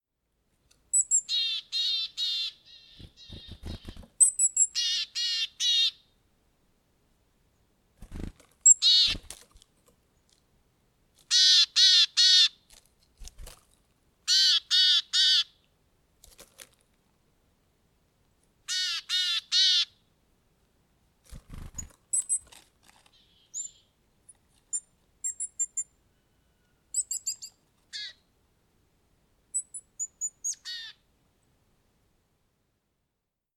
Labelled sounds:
Willow Tit (Poecile montanus)
- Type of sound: call
- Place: Degersjön, Umeå Municipality, Västerbottens län, Sweden
- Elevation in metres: 50
- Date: 2020-07-31 08:00